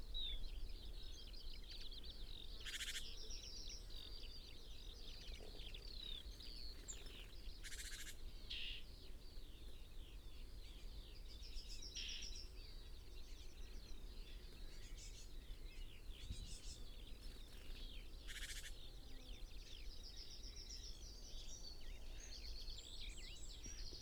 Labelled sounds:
Great Tit (Parus major)
- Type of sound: call
- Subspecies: newtoni
- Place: Ryedale District (near Helperthorpe), North Yorkshire, England, United Kingdom
- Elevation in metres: 80
- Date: 2022-06-23 07:10